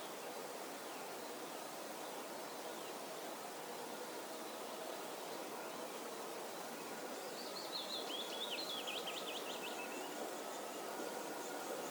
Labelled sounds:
Eurasian Blackcap (Sylvia atricapilla)